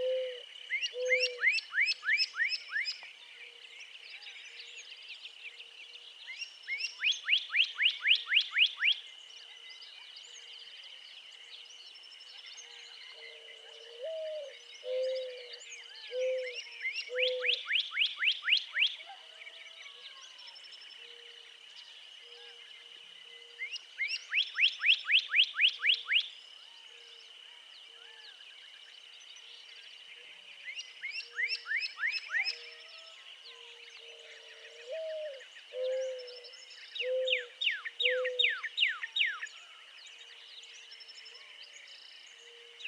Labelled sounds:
Pyrrhuloxia (Cardinalis sinuatus)
- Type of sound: song